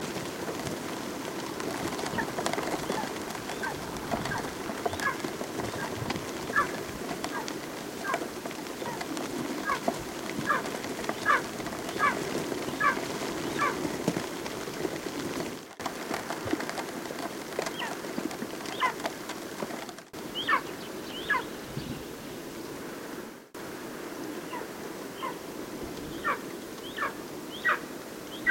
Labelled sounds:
Golden Eagle (Aquila chrysaetos)
- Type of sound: begging call, mating call
- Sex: female
- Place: Kvaløya, Tromsø, Troms, Norway
- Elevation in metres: 100
- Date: 2019-03-16 07:30
- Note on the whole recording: Zoom F4 Telinga MK2 Female advertising and calling to male sitting ab. 200 meters away high up in the mountain. Mating occurred ab 5 minutes later. First part of recording was in a tense hail-storm!